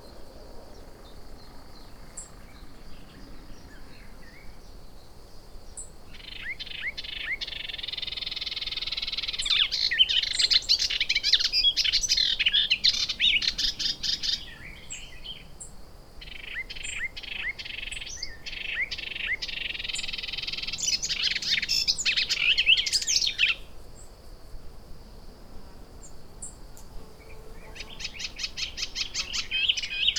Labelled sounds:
Melodious Warbler (Hippolais polyglotta)
- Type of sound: song